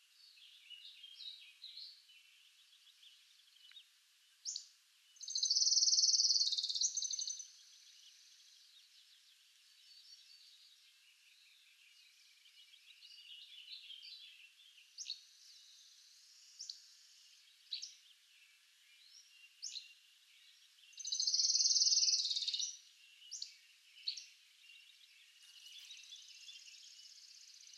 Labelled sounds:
Orange-crowned Warbler (Leiothlypis celata)
- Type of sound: song